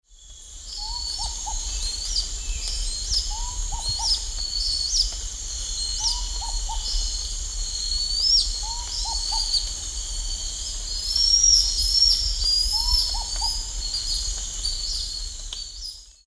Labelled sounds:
Double-toothed Kite (Harpagus bidentatus)
- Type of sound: call
- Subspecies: fasciatus
- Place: Esmeraldas: Playa de Oro, village and vicinity, Río Santiago, Ecuador
- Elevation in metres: 70
- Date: 1997-06-25